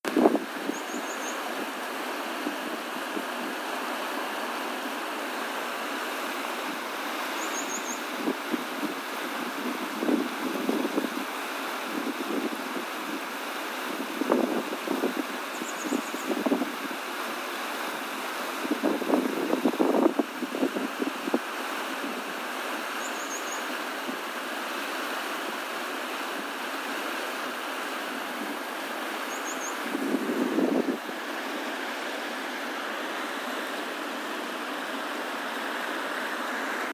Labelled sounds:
Grey Wagtail (Motacilla cinerea)
- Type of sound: song
- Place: Uppsala, Sweden
- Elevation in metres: 10
- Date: 2020-03-25 07:30
- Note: High pass filter 250 Hz. Normalization. Localisation: in close vicinity of the city river. Bird seen but gender undetermined. Do female grey wagtails sing like this?